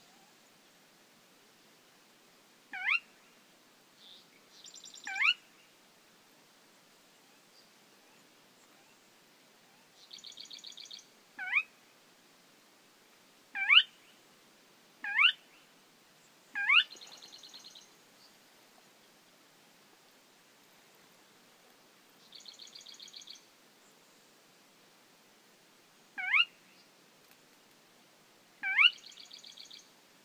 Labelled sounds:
Sora (Porzana carolina)
- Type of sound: per-weep